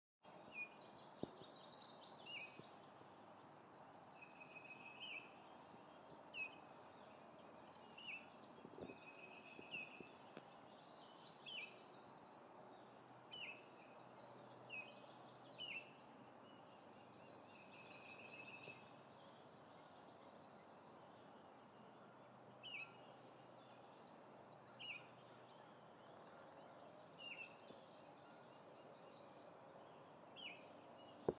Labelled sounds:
Baltimore Oriole (Icterus galbula)
- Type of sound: song
- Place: Collierville, Fayette County, Tennessee, United States
- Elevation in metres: 140
- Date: 2015-04-21 08:00
- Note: heard singing high in tree. Located and took recording